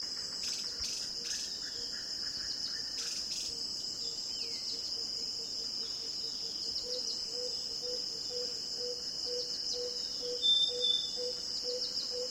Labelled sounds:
Green Hylia (Hylia prasina)
- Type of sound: call, song
- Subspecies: prasina
- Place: Parc National du Banco, Ivory Coast
- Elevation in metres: 30
- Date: 2016-02-19 09:00